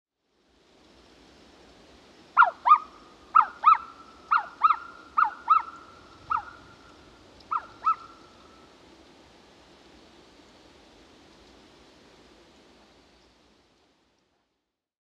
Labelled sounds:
Freckled Nightjar (Caprimulgus tristigma)
- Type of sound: song
- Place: Makhado Local Municipality (near Louis Trichardt), Vhembe District Municipality, Limpopo, South Africa
- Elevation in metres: 1100
- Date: 2023-09-02 01:30